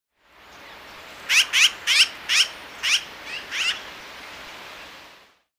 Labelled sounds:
Yellow-billed Magpie (Pica nuttalli)
- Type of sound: flight call
- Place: Lone Tree Rd (near Hollister), San Benito County, California, United States
- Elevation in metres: 170
- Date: 2017-01-25 07:54
- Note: short flight